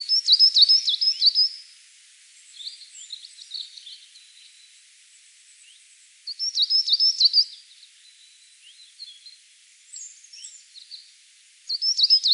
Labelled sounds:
Coal Tit (Periparus ater)
- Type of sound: song
- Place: Augsburg, Siebentischwald, Nördl. Schiessplatzheide, Germany
- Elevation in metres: 500
- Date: 2013-09-14 07:30